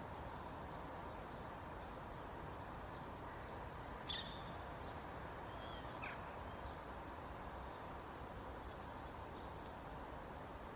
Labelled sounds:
Rose-ringed Parakeet (Psittacula krameri)